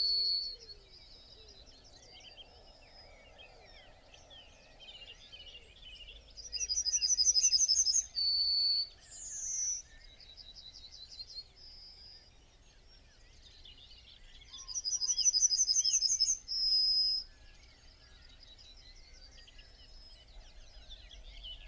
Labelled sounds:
Yellowhammer (Emberiza citrinella)